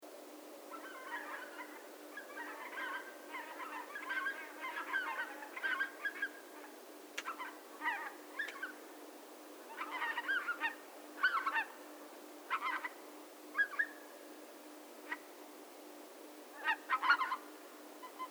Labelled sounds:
Greater White-fronted Goose (Anser albifrons)
- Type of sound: call, flight call, nocturnal flight call
- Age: adult, uncertain
- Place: Mortel, Mook en Middelaar, Limburg, Netherlands
- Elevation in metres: 20
- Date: 2020-12-09 01:29